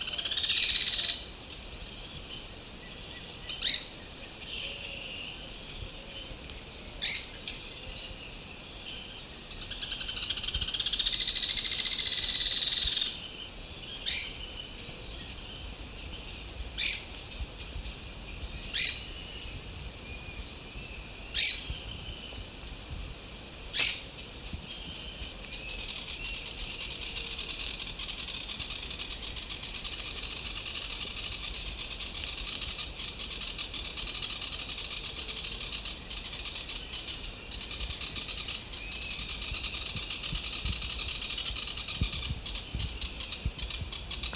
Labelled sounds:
Buff-browed Foliage-gleaner (Syndactyla rufosuperciliata)